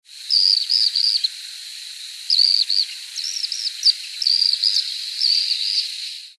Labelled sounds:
Grey-rumped Swift (Chaetura cinereiventris)
- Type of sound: song
- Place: PN Iguazu-Yacaratia, Misiones, Argentina
- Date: 1999-05-03